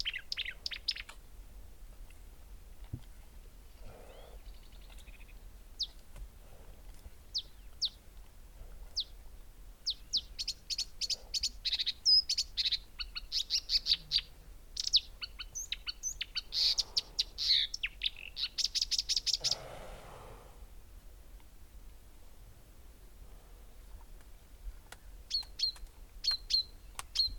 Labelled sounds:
Marsh Warbler (Acrocephalus palustris)
- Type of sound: song